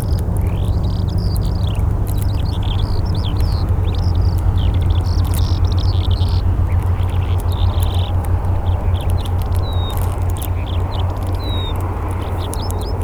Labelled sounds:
Calandra Lark (Melanocorypha calandra)
- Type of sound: song